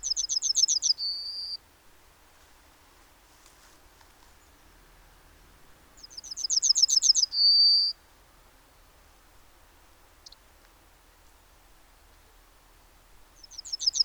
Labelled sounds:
Yellowhammer (Emberiza citrinella)